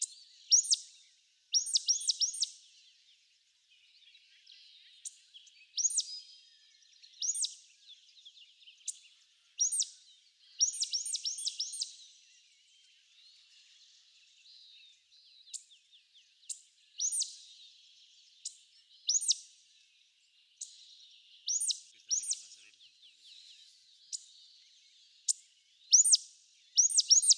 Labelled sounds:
Bridled Sparrow (Peucaea mystacalis)
- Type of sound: song
- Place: San Pablo Etla, Oaxaca, Mexico
- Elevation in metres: 1700
- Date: 2021-04-23 07:30